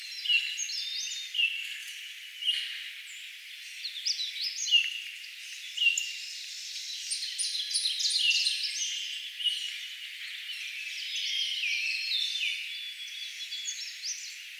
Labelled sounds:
Hooded Warbler (Setophaga citrina)
- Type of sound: song, secondary song
- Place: Hawk Rise Sanctuary (near Linden), Union County, New Jersey, United States
- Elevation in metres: 0
- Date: 2021-05-05 07:00